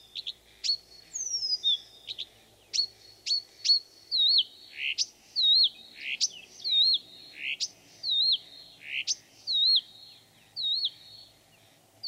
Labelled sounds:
Blyth's Reed Warbler (Acrocephalus dumetorum)
- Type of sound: song